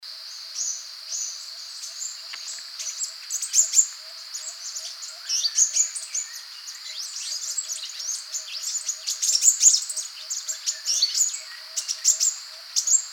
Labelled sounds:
Magnificent Sunbird (Aethopyga magnifica)
- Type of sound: call
- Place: Nug-As Forest, Alcoy, Cebu, Central Visayas, Philippines
- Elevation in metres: 750
- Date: 2020-03-04 07:11